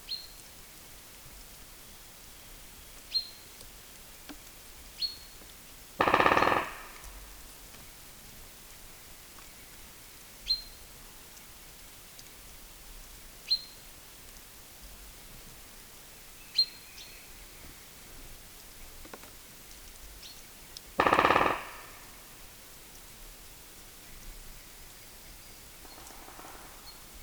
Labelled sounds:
Great Spotted Woodpecker (Dendrocopos major)
- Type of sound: drumming